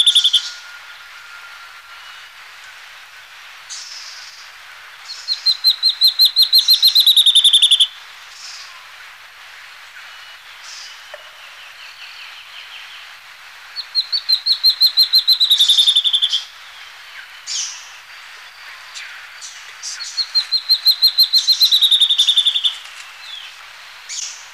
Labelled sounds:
Rufous-faced Antbird (Myrmelastes rufifacies)
- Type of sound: song